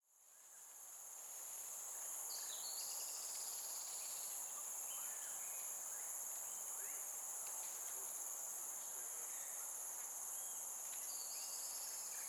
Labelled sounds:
Violet Cuckoo (Chrysococcyx xanthorhynchus)
- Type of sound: song
- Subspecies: xanthorhynchus
- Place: Dairy Farm Nature Park, Singapore
- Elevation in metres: 40
- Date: 2023-07-28 08:30